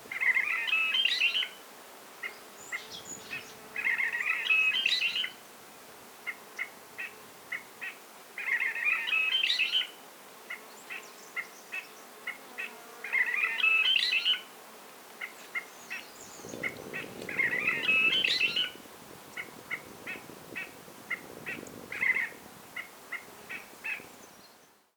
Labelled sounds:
Reunion Bulbul (Hypsipetes borbonicus)
- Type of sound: song